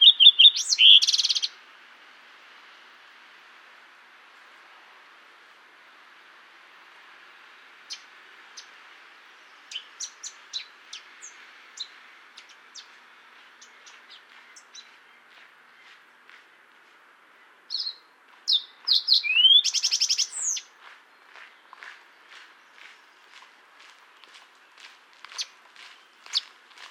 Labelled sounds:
Sooty Fox Sparrow (Passerella unalaschcensis)